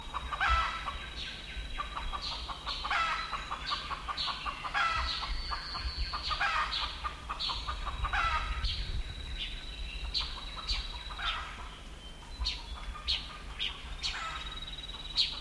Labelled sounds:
Abbott's Babbler (Malacocincla abbotti)
- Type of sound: call
- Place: Khao Yai, trail 6 area, Thailand
- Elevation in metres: 6
- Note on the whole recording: Previously published on AVoCet as AV5256. Certainty: slightly less than 100%. ID determined by: not specifically indicated; recordist normally sees birds recorded and indicates if any question. GPS: estimate from Google Earth. Recorded April 1997